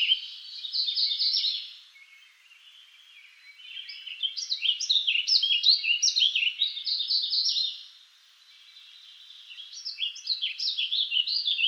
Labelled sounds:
Warbling Vireo (Vireo gilvus)
- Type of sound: song